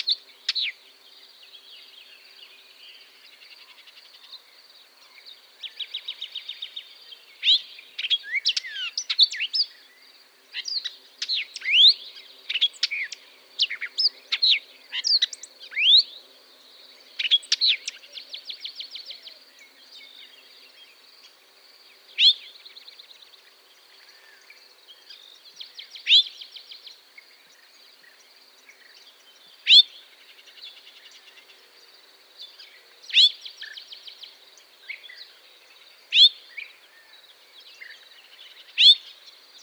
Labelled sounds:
Hooded Oriole (Icterus cucullatus)